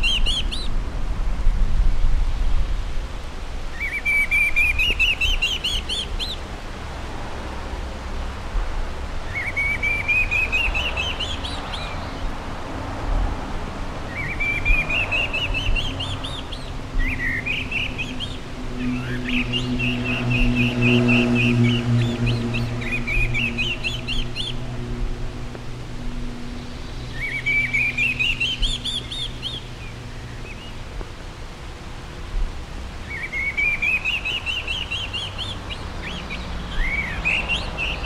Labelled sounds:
Common Blackbird (Turdus merula)
- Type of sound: song